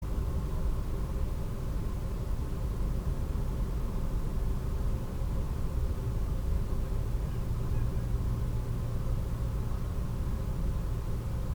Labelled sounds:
Eurasian Coot (Fulica atra)
- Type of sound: Nocturnal Flight Call
- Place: Ternate (near Pacit), Provincia di Varese, Lombardia, Italy
- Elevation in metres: 300
- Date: 2017-03-15 00:10